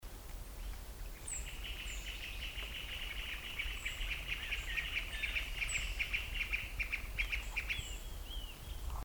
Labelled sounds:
White-collared Foliage-gleaner (Anabazenops fuscus)
- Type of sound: song
- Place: Parque Nacional Itatiaia (Hotel Simon), Rio de Janeiro, Brazil
- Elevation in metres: 1080
- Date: 2004-02-23